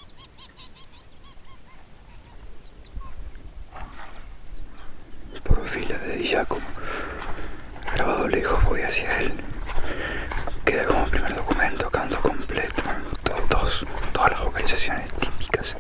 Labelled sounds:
Ibera Seedeater (Sporophila digiacomoi)
- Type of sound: song